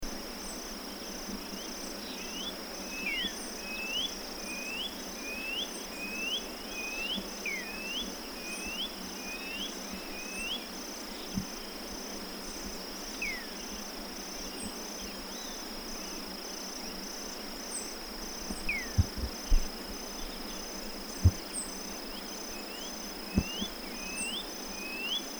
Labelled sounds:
White-bellied Seedeater (Sporophila leucoptera)
- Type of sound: song
- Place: Sapucaieira- Eunápolis, Bahia, Brazil
- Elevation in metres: 160
- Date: 2012-10-18 07:00
- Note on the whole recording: FNJV 30029 - Casa da Floresta